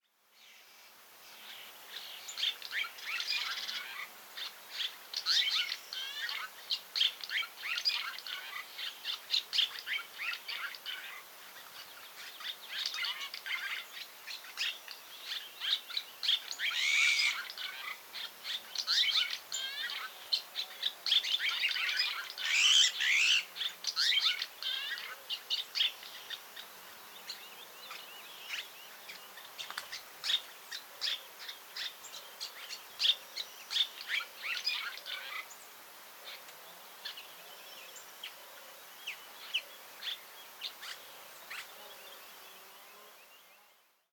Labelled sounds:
Red-rumped Swallow (Cecropis daurica)
- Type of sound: song
- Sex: male
- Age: adult
- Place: Valle del Guadiato (near Villaviciosa de Córdoba), Córdoba, Andalucía, Spain
- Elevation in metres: 320
- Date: 2022-05-26
- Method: in the hand